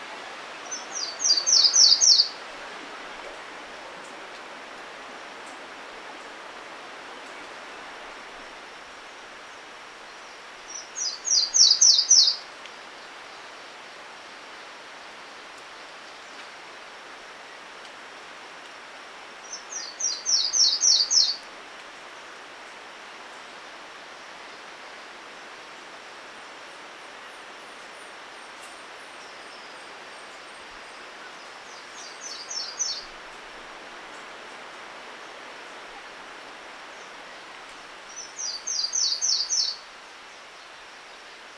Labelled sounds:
Slate-throated Whitestart (Myioborus miniatus)
- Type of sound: song
- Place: Finca La Garantía, Vereda Brisas del Tonce, Chameza, Casanare, Colombia
- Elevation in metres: 1500
- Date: 2015-04-10 08:50
- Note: ID accurancy: 100%. Habitat: low montane second growth forest. Distance to mic: 20 m. Tascam DR-100MKII Reference: 150410_0046